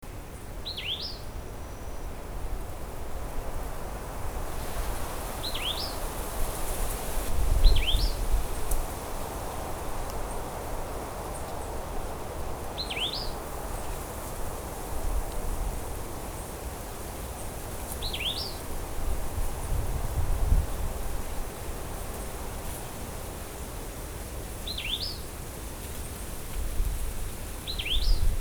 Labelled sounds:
Cuban Vireo (Vireo gundlachii)
- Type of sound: song
- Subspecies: gundlachii
- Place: Sendero Maravillas de Vinales, Cuba
- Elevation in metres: 150
- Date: 2014-11-27 10:30
- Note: Atypical call although this species is quite variable around a basic structure. In scrub close to wooded area